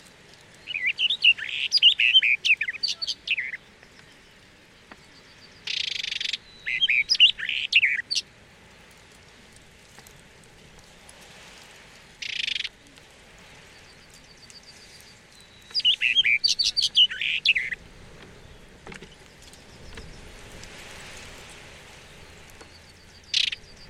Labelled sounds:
Barred Warbler (Curruca nisoria)
- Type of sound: alarm call, song
- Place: Karl X Gustafs mur, Kalmar län, Sweden
- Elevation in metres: 0
- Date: 2017-05-25 12:00